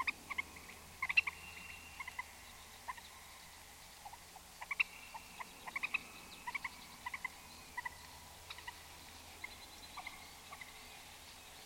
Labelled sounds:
Common Moorhen (Gallinula chloropus)